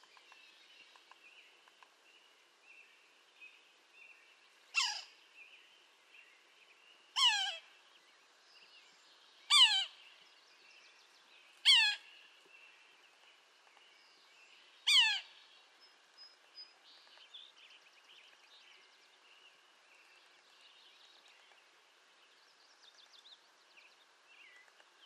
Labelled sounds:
Red-naped Sapsucker (Sphyrapicus nuchalis)
- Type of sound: call